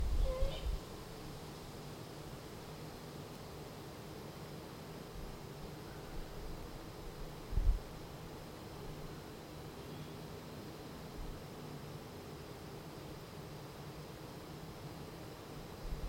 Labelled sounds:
Great Horned Owl (Bubo virginianus)
- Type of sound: begging call, call
- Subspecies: virginianus
- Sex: female
- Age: juvenile
- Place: Helen Keller National Center, Sands Point, New York, United States
- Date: 2016-07-10 21:47
- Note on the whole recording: Soft moaning calls from presumed female and very distant shrieks from fledgling, still going at it in July!